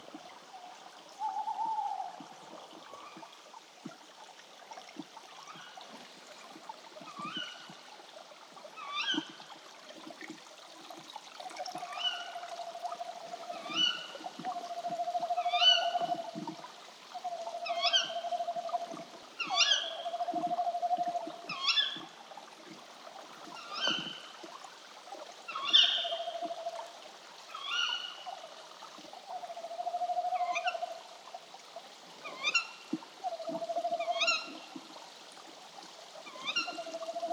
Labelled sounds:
Tawny Owl (Strix aluco)
- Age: adult
- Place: Nové Mitrovice, Plzeň-jih, Plzeňský kraj, Czech Republic
- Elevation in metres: 600
- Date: 2021-09-20 19:30